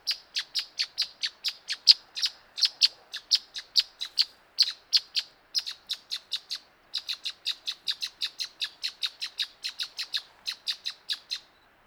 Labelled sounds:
Rufous Wren (Cinnycerthia unirufa)
- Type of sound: call